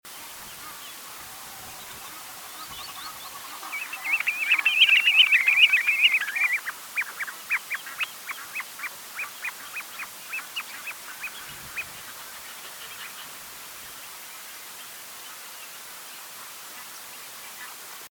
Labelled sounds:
Common Ringed Plover (Charadrius hiaticula)
- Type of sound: song
- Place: Lake Manyara National Park, road loop to lake, Babati, Arusha, Tanzania
- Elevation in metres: 950
- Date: 2017-11-01 08:37
- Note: This seems to be C. hiaticula, based on comparison with other sound recordings, but it could possibly be C. pecuarius which was also present. I did not see which bird was giving the song. It seems a little odd for hiaticula to be doing this on the wintering grounds?